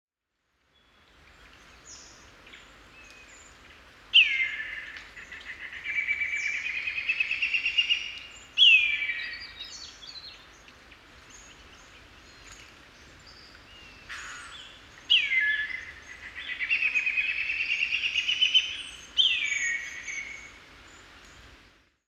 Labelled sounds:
Whistling Kite (Haliastur sphenurus)
- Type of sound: song
- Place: Coen River, Oyala Thumotang National Park, Queensland, Australia
- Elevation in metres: 80
- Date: 2018-08-31 08:30